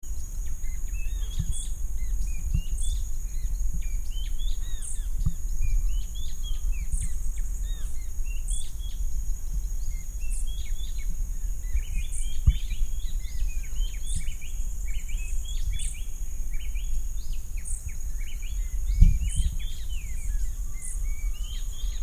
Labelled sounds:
Black-faced Dacnis (Dacnis lineata)
- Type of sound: call
- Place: Ramal Seringal Cachoeira, Xapuri, Acre, Brazil
- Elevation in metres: 260
- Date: 2013-06-23 08:00